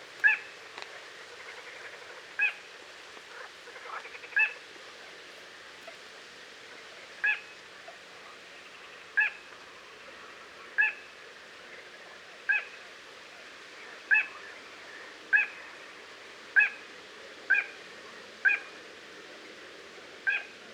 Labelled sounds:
Little Crake (Zapornia parva)
- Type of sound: song